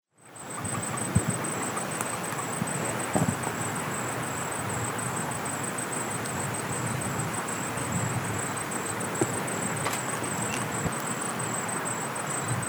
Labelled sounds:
Palkachupa Cotinga (Phibalura boliviana)
- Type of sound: call
- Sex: female, male
- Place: Between Apolo and Aten, La Paz dept, Bolivia
- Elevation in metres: 1500
- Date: 2019-01-28 16:30
- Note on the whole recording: Three birds (same as in XC609742 ), with one having departed upslope early in the cut, but the remaining three vocalizing close to us before flying at end. In campo rupestre habitat, perched about 2-4m up in small shrubs only about 20 m from mic on slope of otherwise grassy hill